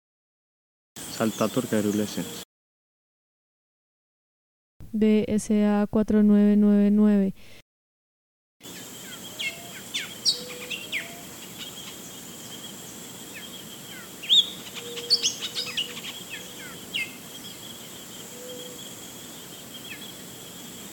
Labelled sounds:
Olivaceous Saltator (Saltator olivascens)